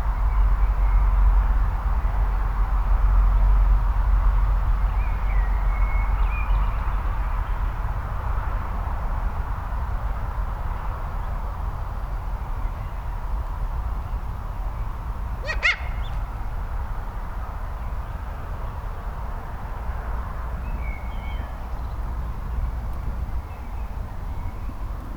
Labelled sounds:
Eurasian Eagle-Owl (Bubo bubo)
- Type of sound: alarm call